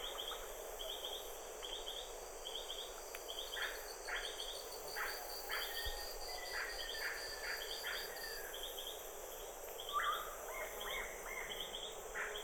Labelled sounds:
Black-capped Tinamou (Crypturellus atrocapillus)
- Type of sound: song